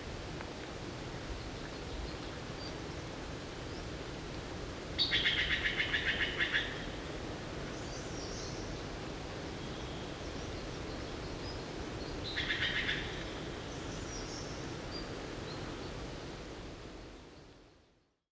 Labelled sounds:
Yellow-billed Blue Magpie (Urocissa flavirostris)
- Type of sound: call